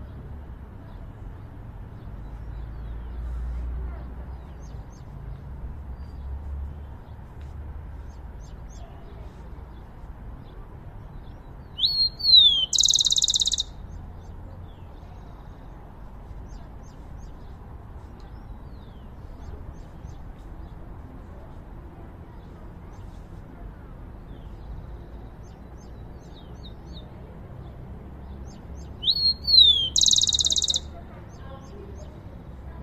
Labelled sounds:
Rufous-collared Sparrow (Zonotrichia capensis)
- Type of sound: song